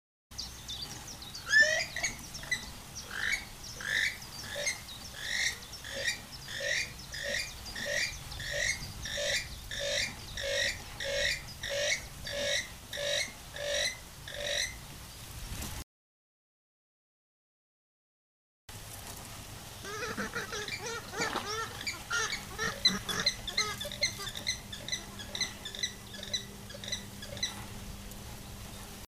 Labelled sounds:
Western Swamphen (Porphyrio porphyrio)
- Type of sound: call